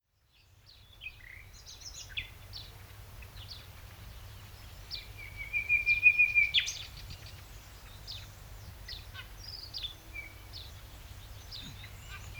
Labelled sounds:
Common Nightingale (Luscinia megarhynchos)
- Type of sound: song
- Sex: male
- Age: adult
- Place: Baix Llobregat (near Sant Boi de Llobregat), Barcelona, Catalunya, Spain
- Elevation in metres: 40
- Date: 2020-04-12 09:30
- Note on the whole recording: Dentro de la Riera de la Bòbila. Cantando entre el cañizal. Equipo: Olympus LS-P4 sin micrófono externo ni parábola